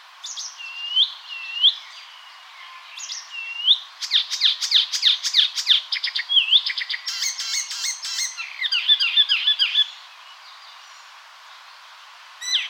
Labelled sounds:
Icterine Warbler (Hippolais icterina)
- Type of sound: song